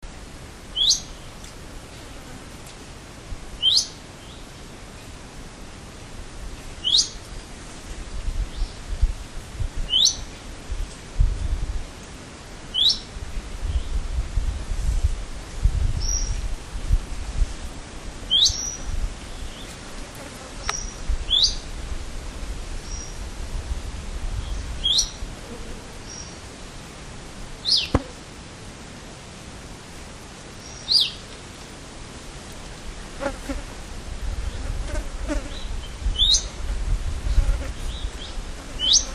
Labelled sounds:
Micronesian Myzomela (Myzomela rubratra)
- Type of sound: call
- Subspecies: asuncionis
- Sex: female
- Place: Alamagan, Micronesia
- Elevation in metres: 25
- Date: 2010-05-23
- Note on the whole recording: Several different call notes